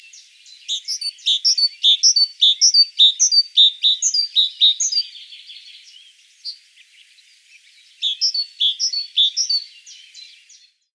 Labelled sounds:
Great Tit (Parus major)
- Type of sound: song
- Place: Ins, Erlach District, Canton of Bern, Switzerland
- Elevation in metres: 460
- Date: 2014-03-18 10:30